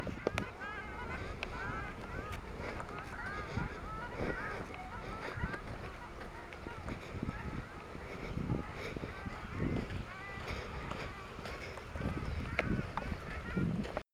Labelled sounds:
Ruddy Shelduck (Tadorna ferruginea)
- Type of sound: call
- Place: Durgapur Barrage Birding Hotspot, Durgapur, West Bengal, India
- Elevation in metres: 60
- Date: 2015-01-03 9:15